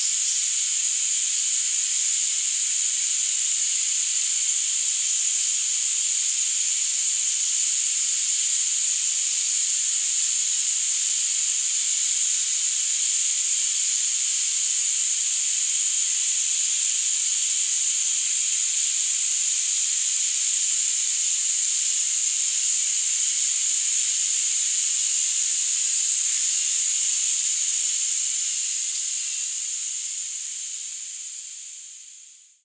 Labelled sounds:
Siberian Thrush (Geokichla sibirica)
- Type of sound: call